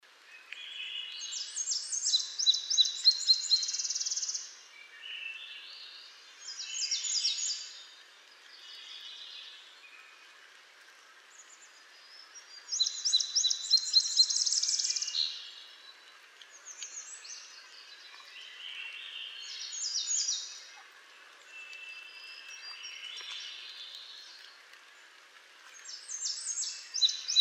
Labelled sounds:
Song Sparrow (Melospiza melodia)
- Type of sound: song
- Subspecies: inexspectata
- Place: Fish Creek, near Hyder, Alaska, United States
- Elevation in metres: 40
- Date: 2014-06-23 14:36
- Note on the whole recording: 1st recording (of two) of this individual